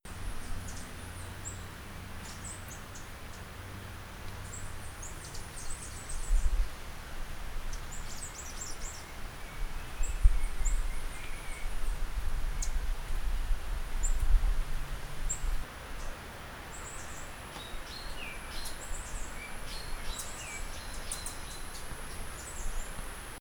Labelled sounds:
Golden-hooded Tanager (Stilpnia larvata)
- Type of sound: song
- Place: San Francisco Nature Reserve, Torti, Panama
- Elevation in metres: 320
- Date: 2017-06-06 13:42